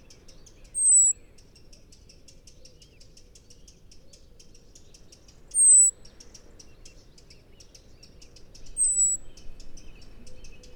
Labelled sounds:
Song Thrush (Turdus philomelos)